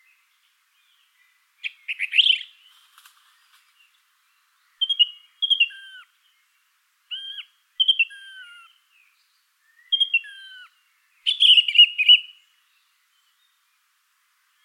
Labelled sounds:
Song Thrush (Turdus philomelos)
- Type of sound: song